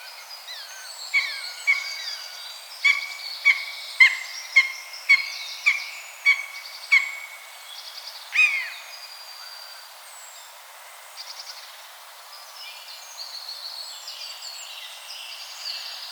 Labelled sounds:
Northern Goshawk (Accipiter gentilis)